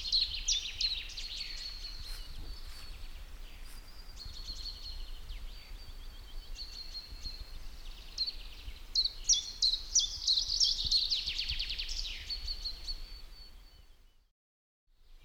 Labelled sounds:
Common Chiffchaff (Phylloscopus collybita)
- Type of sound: song